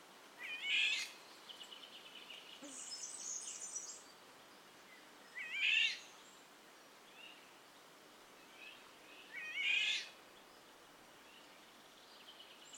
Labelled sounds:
Eurasian Golden Oriole (Oriolus oriolus)